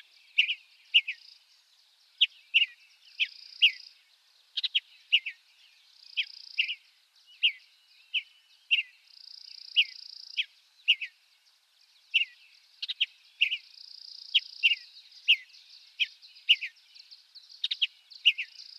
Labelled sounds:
Western Bluebird (Sialia mexicana)
- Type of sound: dawn song